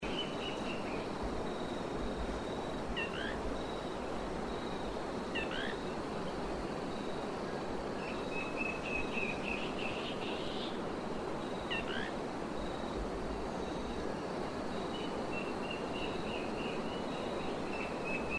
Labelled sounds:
Cerulean-capped Manakin (Lepidothrix coeruleocapilla)
- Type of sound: song
- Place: Cock-of-the-Rock Lodge, San Pedro, Pilcopata Road, Dpto. Cusco About 3km down rd from the lodge, Peru
- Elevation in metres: 1250
- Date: 2005-10-21 08:30